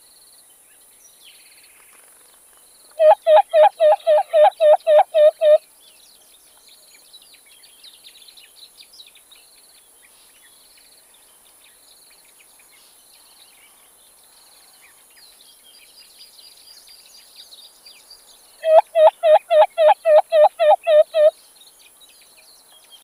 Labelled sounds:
Acacia Pied Barbet (Tricholaema leucomelas)
- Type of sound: duet